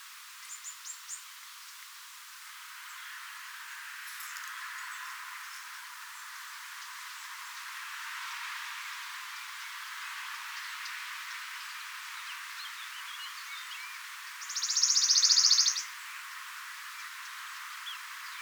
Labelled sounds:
Western Bonelli's Warbler (Phylloscopus bonelli)
- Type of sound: song